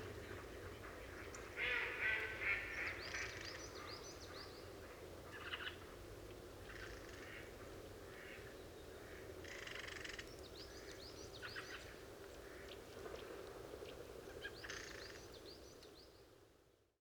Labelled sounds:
Fieldfare (Turdus pilaris)